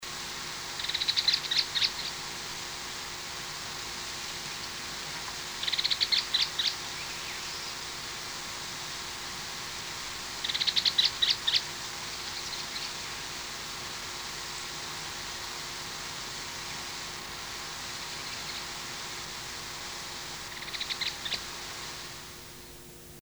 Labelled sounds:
Necklaced Spinetail (Synallaxis stictothorax)
- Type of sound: song
- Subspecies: maculata
- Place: Piura: Naupés, Peru
- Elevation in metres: 250
- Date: 1983-08-29